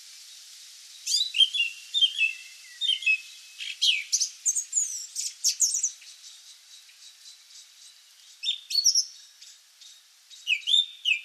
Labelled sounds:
Song Thrush (Turdus philomelos)
- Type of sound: song